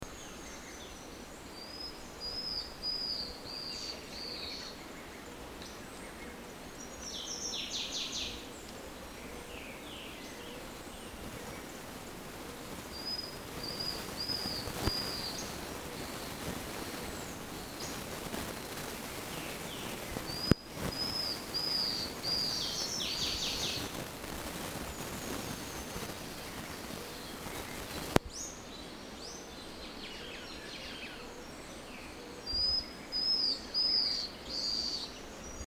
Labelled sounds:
Scaled Antbird (Drymophila squamata)
- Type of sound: song
- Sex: male
- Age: adult
- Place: Mata do Charme, Boa Nova-BA, Bahia, Brazil
- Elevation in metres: 800
- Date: 2022-09-19 06:00